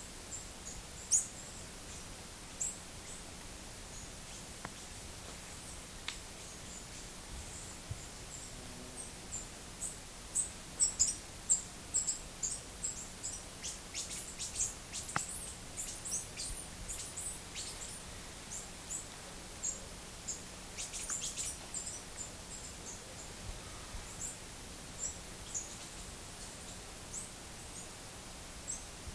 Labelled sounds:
Lacrimose Mountain Tanager (Anisognathus lacrymosus)